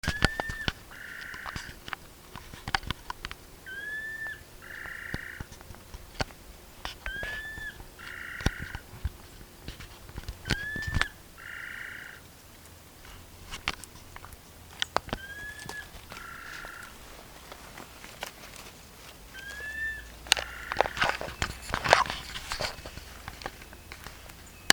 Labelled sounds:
Muisca Antpitta (Grallaria rufula)
- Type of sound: alarm call
- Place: BioAndina Reserve entrance Road, Guasca, Cundinamarca, Colombia
- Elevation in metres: 2700
- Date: 2014-06-08 09:00